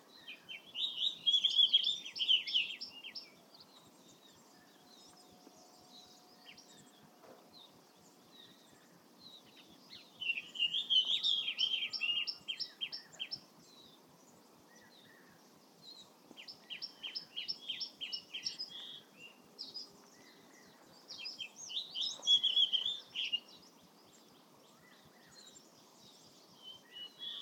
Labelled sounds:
Spiny Babbler (Turdoides nipalensis)
- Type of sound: song